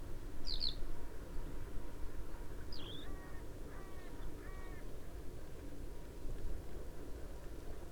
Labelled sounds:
Eurasian Skylark (Alauda arvensis)
- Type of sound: flight call
- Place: Ryedale District (near Helperthorpe), North Yorkshire, England, United Kingdom
- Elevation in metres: 110
- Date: 2014-07-18 06:20
- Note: Skylark calls ... not filtered ... parabolic ... background noise